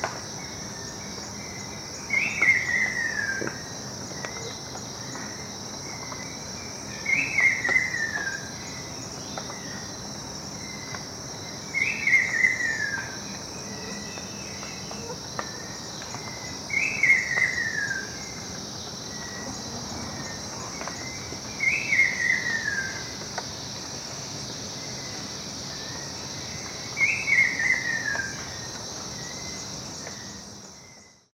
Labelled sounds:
Slate-colored Grosbeak (Saltator grossus)
- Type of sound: song